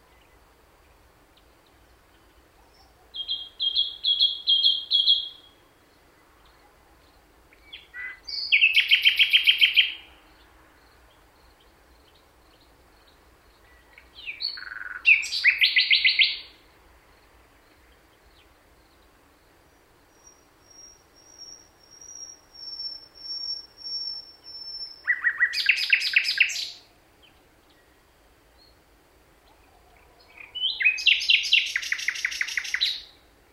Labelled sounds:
Common Nightingale (Luscinia megarhynchos)
- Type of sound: song